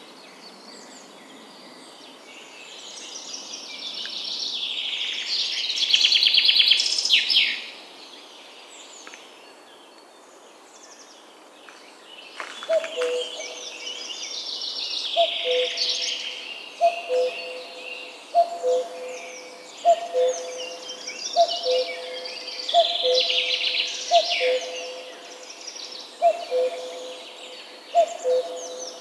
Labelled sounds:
Common Cuckoo (Cuculus canorus)
- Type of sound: song